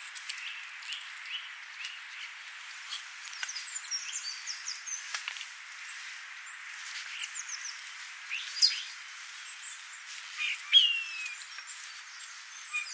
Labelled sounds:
Common Starling (Sturnus vulgaris)
- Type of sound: call